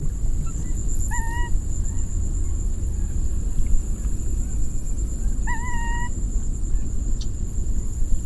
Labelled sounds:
Sora (Porzana carolina)
- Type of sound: call
- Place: Minatitlan, refineria de SAnta Alejandrina, Veracruz, Mexico
- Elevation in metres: 40
- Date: 2015-10-30 08:30